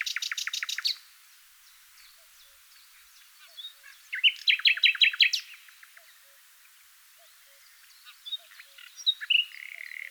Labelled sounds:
Common Nightingale (Luscinia megarhynchos)
- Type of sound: song
- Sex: male
- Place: Arrondissement de Châtellerault (near Bonneuil-Matours), Vienne, Nouvelle-Aquitaine, France
- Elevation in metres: 120
- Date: 2023-04-29 09:30